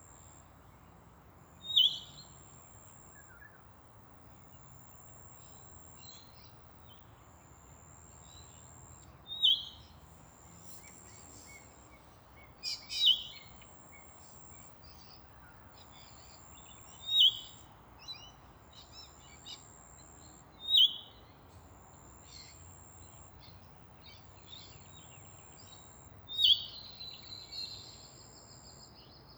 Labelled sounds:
Rufous Whistler (Pachycephala rufiventris)
- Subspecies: rufiventris
- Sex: male
- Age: adult
- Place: Aspley, Brisbane City, Queensland, Australia
- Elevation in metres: 30
- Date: 2019-10-22 17:34